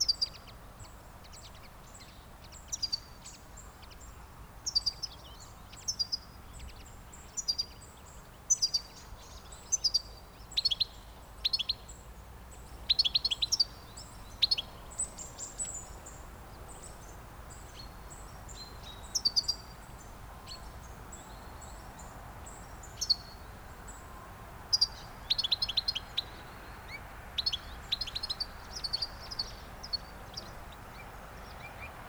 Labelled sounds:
European Goldfinch (Carduelis carduelis)